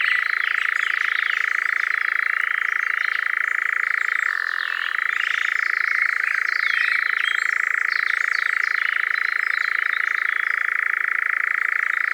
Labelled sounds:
European Nightjar (Caprimulgus europaeus)
- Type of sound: song